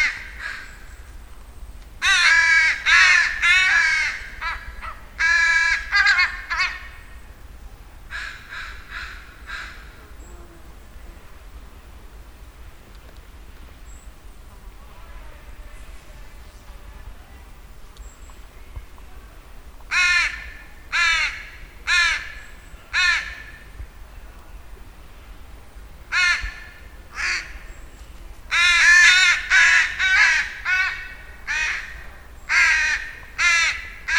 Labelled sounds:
American Crow (Corvus brachyrhynchos)
- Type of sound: call